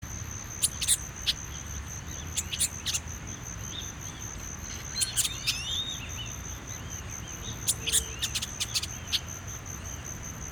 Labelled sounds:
Scarlet-rumped Tanager (Ramphocelus passerinii)
- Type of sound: call
- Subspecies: passerinii
- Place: La Fortuna, San Carlos, Provincia de Alajuela, Costa Rica
- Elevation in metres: 800
- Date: 2017-01-13 06:30